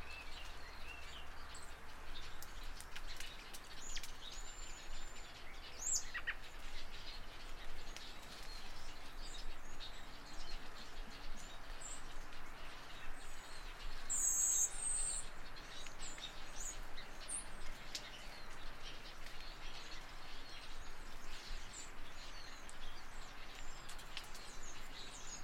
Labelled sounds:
Spotted Towhee (Pipilo maculatus)
- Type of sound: call